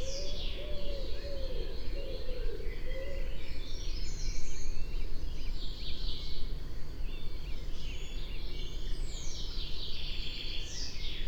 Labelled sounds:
European Turtle Dove (Streptopelia turtur)
- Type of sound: song